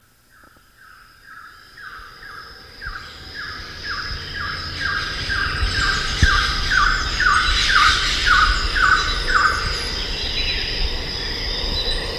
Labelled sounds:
Venezuelan Wood Quail (Odontophorus columbianus)
- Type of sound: song
- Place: Rancho Grande area, Aragua, Venezuela
- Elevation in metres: 1200
- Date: 1995-03-25 05:45
- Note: ID certainty 100%. (Archiv. tape 16 side A track 26 seq. A)